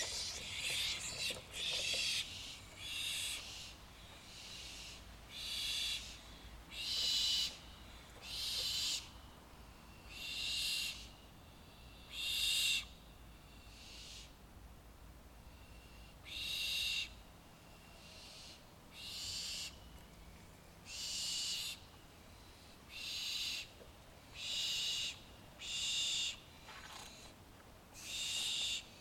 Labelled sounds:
Western Barn Owl (Tyto alba)
- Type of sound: begging call